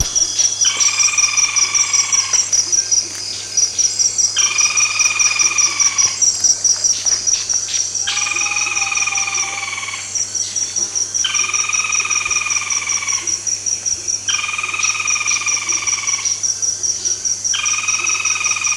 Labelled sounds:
Olive-backed Foliage-gleaner (Automolus infuscatus)
- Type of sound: call
- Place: Yasuni Research Station, Ecuador
- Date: 2002-09-21 17:56